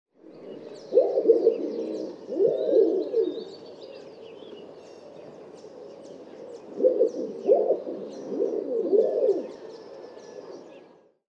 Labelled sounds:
Speckled Pigeon (Columba guinea)
- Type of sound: call
- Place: Simbo resort, Lake Langano, Ethiopia
- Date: 2015-12-08 7:00